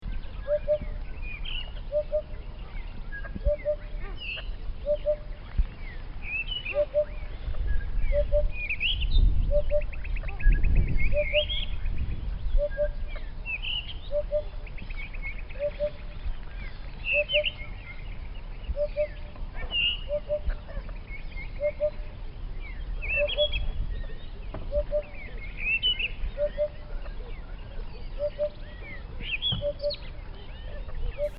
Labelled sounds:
African Hoopoe (Upupa africana)
- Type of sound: call
- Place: De Hoop Nature Reserve, Overberg DC, Western Cape, South Africa
- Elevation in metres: 20
- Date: 2011-09-27 07:00
- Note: Habitat: campground behind accommodation buildings, scattered stands of trees and shrubs separated by grass